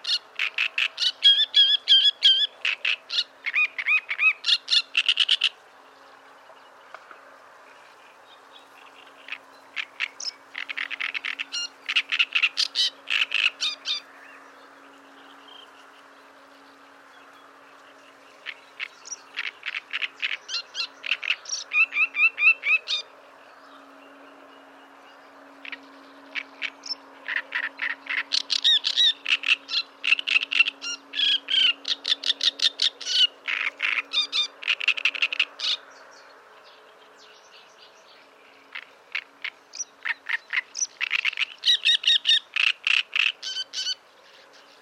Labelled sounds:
Great Reed Warbler (Acrocephalus arundinaceus)
- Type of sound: song